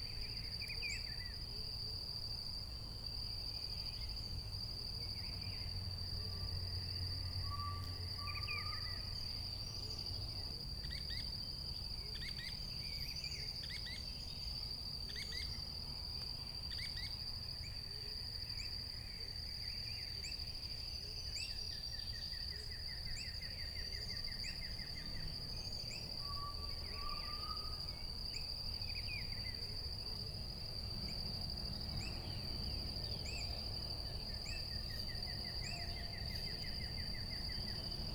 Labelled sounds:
Black-and-white Hawk-Eagle (Spizaetus melanoleucus)
- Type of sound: call